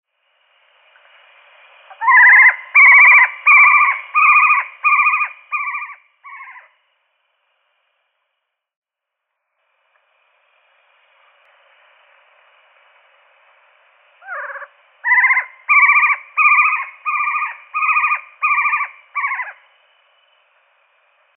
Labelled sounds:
'Santa Marta' Screech-Owl (Megascops sp)
- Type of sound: call
- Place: RNA El Dorado, Sierra de Santa Marta, Magdalena, Colombia
- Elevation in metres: 2000
- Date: 2007-08-25 21:00